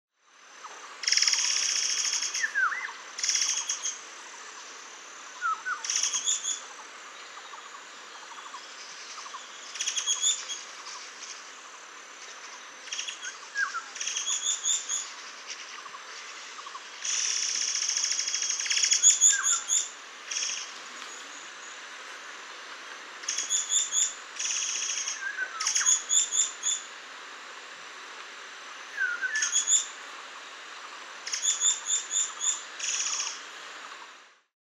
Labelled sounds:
Long-tailed Sibia (Heterophasia picaoides)
- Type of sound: call
- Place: Eagle Nest, Sessni area and lower, Arrunachal Pradesh, India
- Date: 2018-04-02 14:00